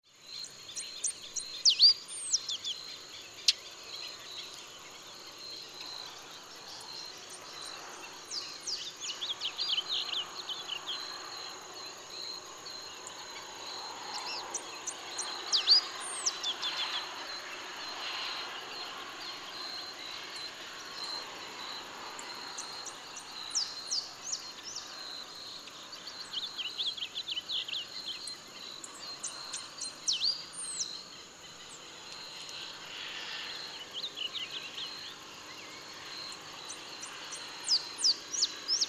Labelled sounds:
Rusty-crowned Ground Sparrow (Melozone kieneri)
- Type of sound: song
- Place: 1 km E of Chapala, Jalisco, Mexico
- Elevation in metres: 1500
- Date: 2015-05-25 07:00
- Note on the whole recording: Unseen. Rusty-crowned Ground-Sparrow was seen in the immediate vicinity. This recording was identified by similarity to XC331976 and XC366544